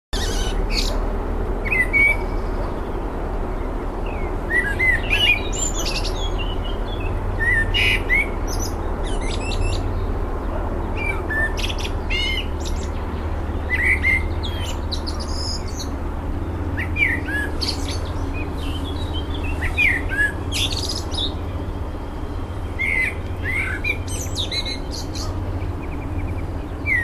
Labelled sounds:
Common Blackbird (Turdus merula)
- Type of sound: song
- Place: Rozvadiv, Mykolaivs'kyi district, Lviv Oblast, Ukraine
- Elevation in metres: 240
- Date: 2017-05-11 21:30